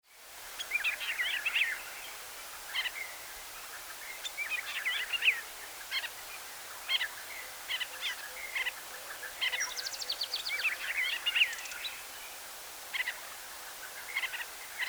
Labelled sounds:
Black-collared Bulbul (Neolestes torquatus)
- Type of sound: call, song
- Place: Hillood Farm, Mwinilunga, North-western Province, Zambia
- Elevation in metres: 1400
- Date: 2020-06-29
- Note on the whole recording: small flock, rather soft vocalisations